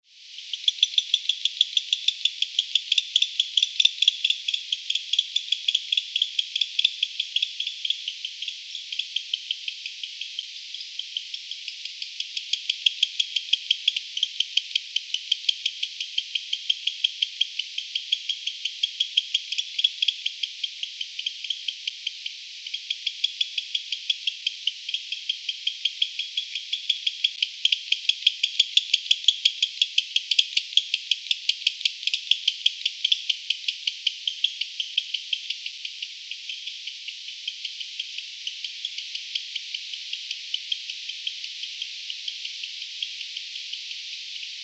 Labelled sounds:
American Barn Owl (Tyto furcata)
- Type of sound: call
- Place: PN Lanin-Lago Quillen, Neuquen, Argentina
- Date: 2004-01-31